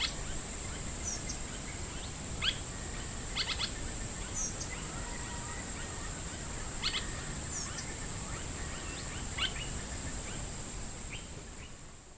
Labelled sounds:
Dark-capped Bulbul (Pycnonotus tricolor)
- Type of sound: call